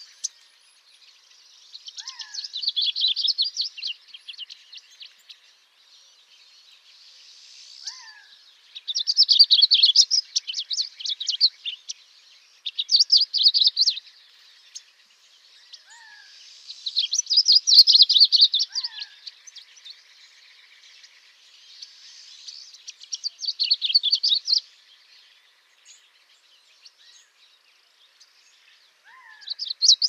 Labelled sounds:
Audubon's Warbler (Setophaga auduboni)